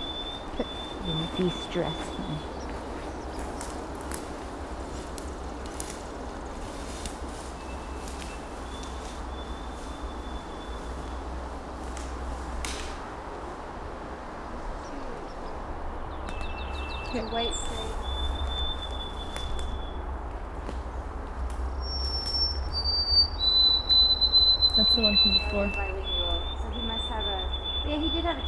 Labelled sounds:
White-throated Sparrow (Zonotrichia albicollis)
- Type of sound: song